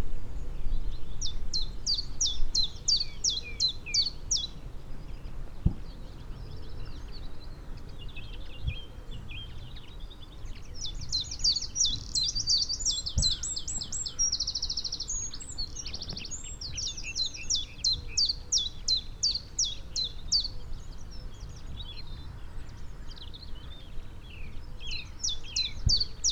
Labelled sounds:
Common Chiffchaff (Phylloscopus collybita)
- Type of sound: song